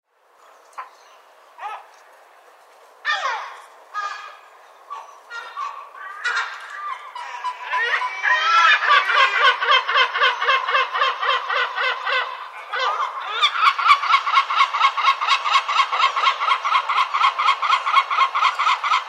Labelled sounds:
Lesser Black-backed Gull (Larus fuscus)
- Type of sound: call, song
- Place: Zuidoost Singelsgracht e.o., Den Haag, ZH, Netherlands
- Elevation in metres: 0
- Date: 2013-05-05 10:50
- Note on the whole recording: In flight, on the ground and on roofs. Larus argentatus in the background esp. between 0:30 and 40s. Recording distance 5-15m